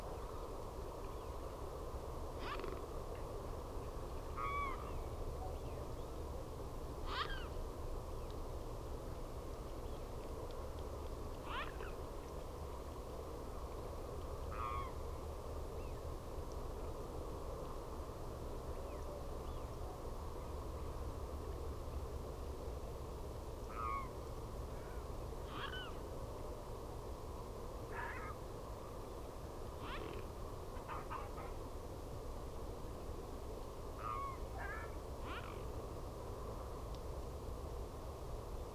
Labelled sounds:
Mute Swan (Cygnus olor)
- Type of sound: call
- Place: Tacumshin Lake (East End), County Wexford, Ireland
- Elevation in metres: 0
- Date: 2024-01-06 23:30